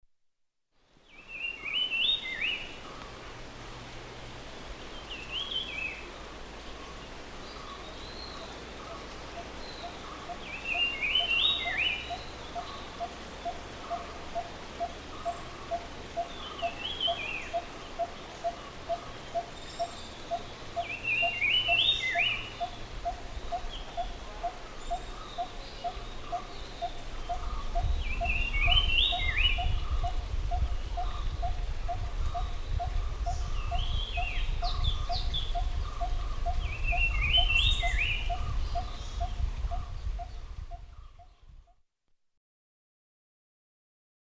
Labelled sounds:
Brown-cheeked Fulvetta (Alcippe poioicephala)
- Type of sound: duet
- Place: Pothumedu, Munnar, Kerala, India
- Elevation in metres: 1500
- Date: 2006-02-13 10:00
- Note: Singing from high up in forest canopy